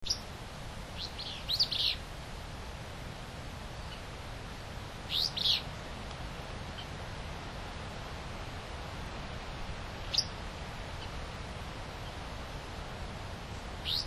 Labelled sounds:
Willow Flycatcher (Empidonax traillii)
- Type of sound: call, song
- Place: Boone's Draw, Roosevelt Co. New Mexico, United States
- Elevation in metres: 1258
- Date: 2012-05-19
- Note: Two individuals responding to playback